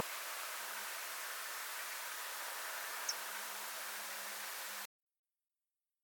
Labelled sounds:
Yellowhammer (Emberiza citrinella)
- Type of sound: nocturnal flight call
- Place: Solsonès (near Solsona), Lleida, Catalunya, Spain
- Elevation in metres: 700
- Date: 2021-10-12 07:00